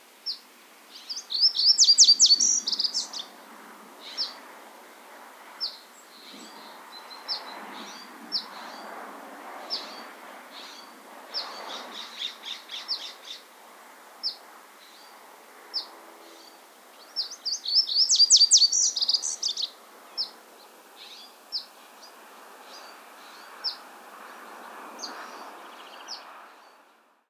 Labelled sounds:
Lazuli Bunting (Passerina amoena)
- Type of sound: song